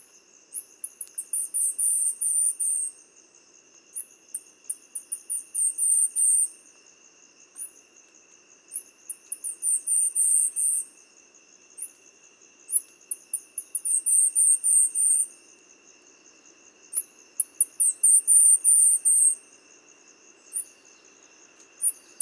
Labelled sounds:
Pectoral Sparrow (Arremon taciturnus)
- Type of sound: song